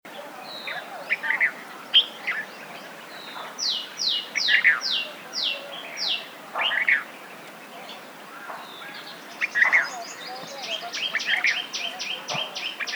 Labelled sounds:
Red-vented Bulbul (Pycnonotus cafer)
- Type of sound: call, song
- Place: gir national park gujarat india, India
- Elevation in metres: 160
- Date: 2013-01-27 18:00